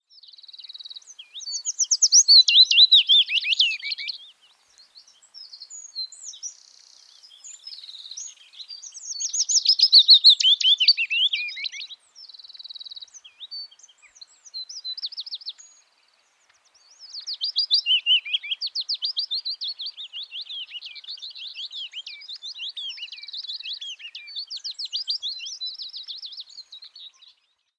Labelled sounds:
Willow Warbler (Phylloscopus trochilus)
- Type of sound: song
- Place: Schiermonnikoog, Schiermonnikoog, Friesland, Netherlands
- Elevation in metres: 0
- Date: 2014-05-03 10:00